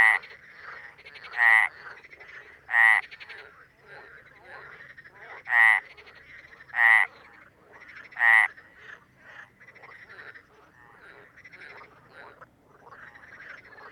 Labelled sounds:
Mediterranean Tree Frog (Hyla meridionalis)
- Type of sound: advertisement call